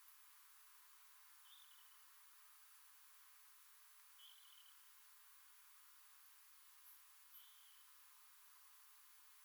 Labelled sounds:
Water Rail (Rallus aquaticus)
- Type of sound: nocturnal flight call
- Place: Angers, Maine-et-Loire, Pays de la Loire, France
- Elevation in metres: 40
- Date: 2020-04-24 00:50
- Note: unID